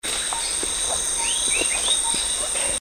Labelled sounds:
Little Grey Greenbul (Eurillas gracilis)
- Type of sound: song
- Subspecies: gracilis
- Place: Korup National Park, Cameroon
- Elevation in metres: 100
- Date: 2012-03-30
- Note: Singing in middle story, only captured one song phrase